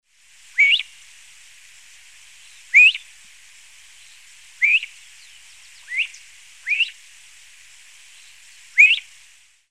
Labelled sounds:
Elegant Crested Tinamou (Eudromia elegans)
- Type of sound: song
- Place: Piedra Parada, Chubut, Argentina
- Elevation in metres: 450
- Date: 1999-07-09